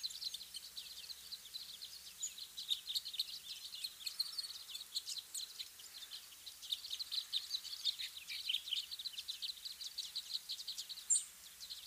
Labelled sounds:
Red Crossbill (Loxia curvirostra)